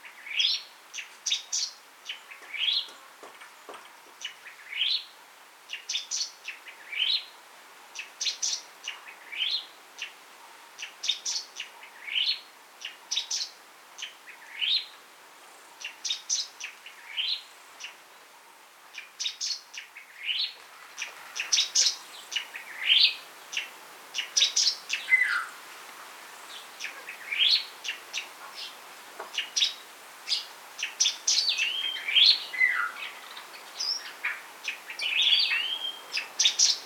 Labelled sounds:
Levaillant's Cisticola (Cisticola tinniens)
- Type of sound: song